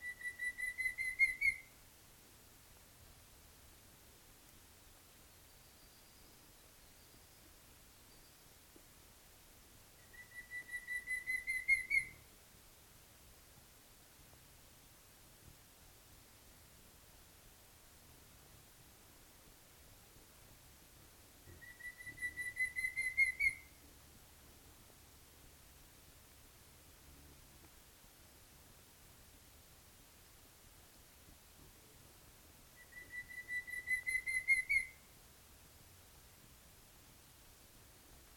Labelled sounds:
Speckle-breasted Antpitta (Cryptopezus nattereri)
- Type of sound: song